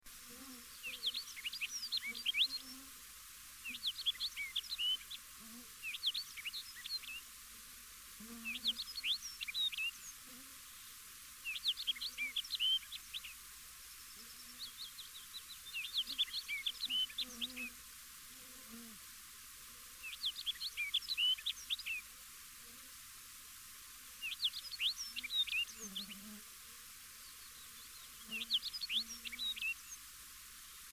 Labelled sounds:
Rustic Bunting (Emberiza rustica)
- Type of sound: song
- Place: Lusperbryggan, Porjus, Lappland, Sweden
- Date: 1977-07-08